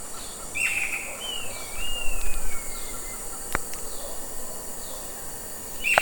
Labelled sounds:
Rufous Piha (Lipaugus unirufus)
- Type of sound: call
- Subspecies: unirufus
- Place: Bosque del Rio Tigre Lodge, Osa Peninsula, Costa Rica
- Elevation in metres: 80
- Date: 2020-03-06 10:30